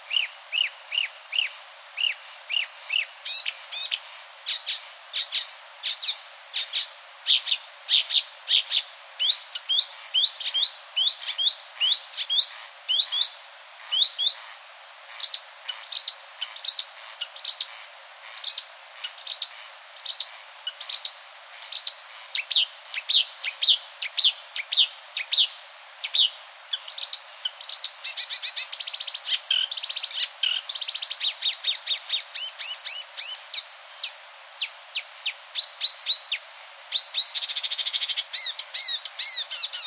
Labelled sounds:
Marsh Warbler (Acrocephalus palustris)